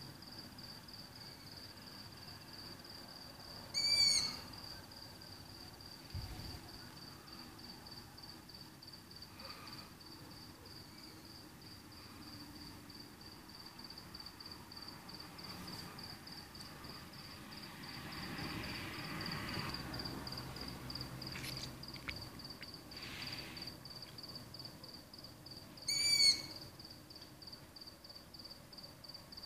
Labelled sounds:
Long-eared Owl (Asio otus)
- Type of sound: call